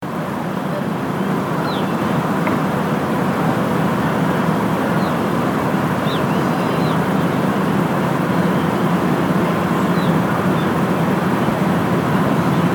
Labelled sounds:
Grey-cheeked Thrush (Catharus minimus)
- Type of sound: flight call, nocturnal flight call
- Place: Boone, Watauga County, North Carolina, United States
- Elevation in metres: 1000
- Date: 2019-09-25 06:00